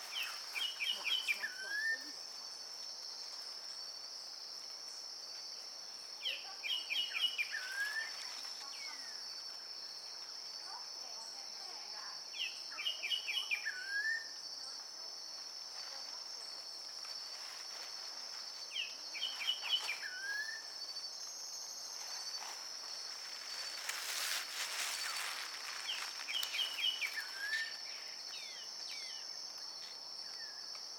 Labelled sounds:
Blue-grey Saltator (Saltator coerulescens)
- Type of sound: song
- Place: Parque Mae Bonifacia, Cuiabá, Mato Grosso, Brazil
- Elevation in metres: 170
- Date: 2017-03-30 07:00
- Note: Forested parkland in an urban setting. Recording high-pass filtered